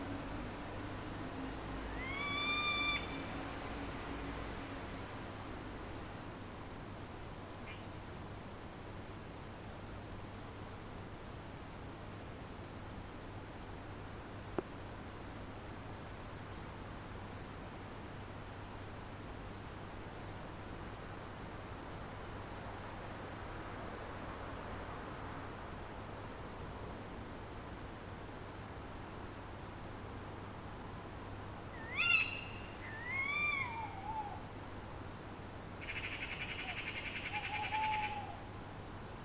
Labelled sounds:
Tawny Owl (Strix aluco)
- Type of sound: call, song
- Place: Great Britain (near London), Greater London, England, United Kingdom
- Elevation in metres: 70
- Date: 2020-09-16 06:00